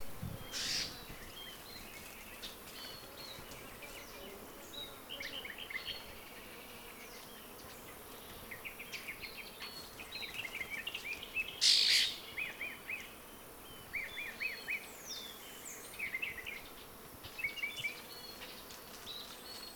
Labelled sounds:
Palmchat (Dulus dominicus)
- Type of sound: alarm call
- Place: Los Limones, Dominican Republic
- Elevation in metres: 280
- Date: 2014-09-29 10:30